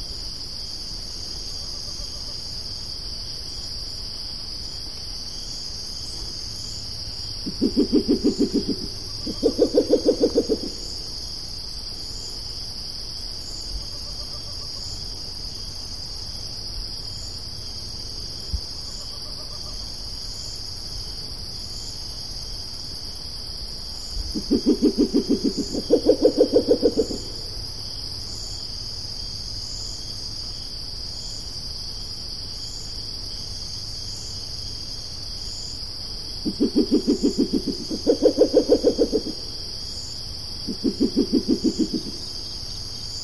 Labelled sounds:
Spectacled Owl (Pulsatrix perspicillata)
- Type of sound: song